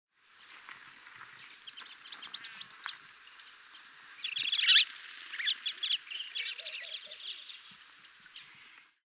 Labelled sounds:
Crimson-rumped Waxbill (Estrilda rhodopyga)
- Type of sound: call
- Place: Melka Ghebdu, Ethiopia
- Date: 2015-12-04 8:30